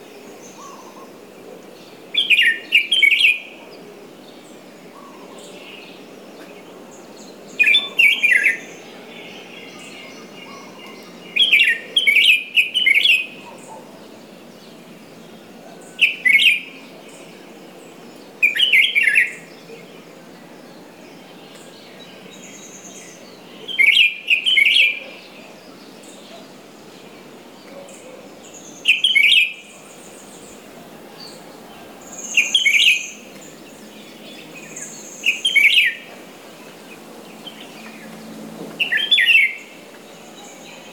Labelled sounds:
Red-whiskered Bulbul (Pycnonotus jocosus)